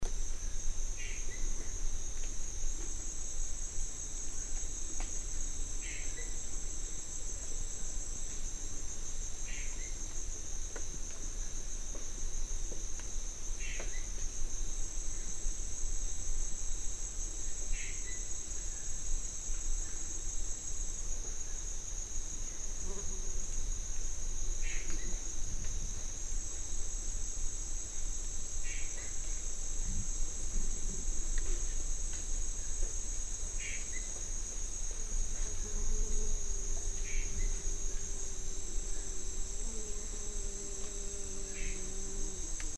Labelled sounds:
Dwarf Tyrant-Manakin (Tyranneutes stolzmanni)
- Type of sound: song
- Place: Humaitá, AM. Sítio Boa Fé, Brazil
- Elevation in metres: 60
- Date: 2003-03-31 11:47